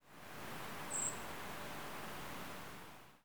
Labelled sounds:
Common Blackbird (Turdus merula)
- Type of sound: call
- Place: Gemeinde Schlins (near Schlins), Feldkirch, Vorarlberg, Austria
- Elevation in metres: 550
- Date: 2021-12-16 16:25
- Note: at dusk ZOOM H4n Pro (+ Windshield) hidden on the ground, in our garden, edge of forest recording not modified